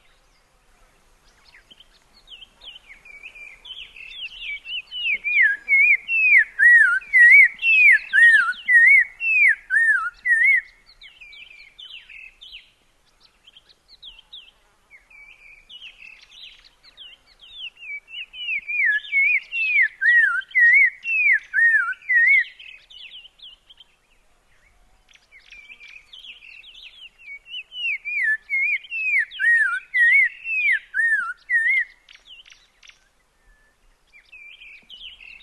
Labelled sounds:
Black-crowned Tchagra (Tchagra senegalus)
- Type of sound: song